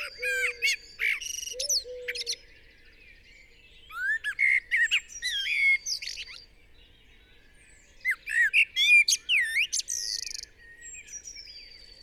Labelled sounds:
Common Blackbird (Turdus merula)
- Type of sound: song